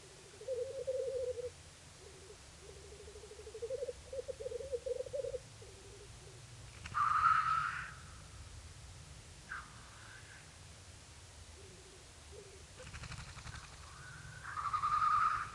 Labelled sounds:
Black Grouse (Lyrurus tetrix)
- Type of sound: song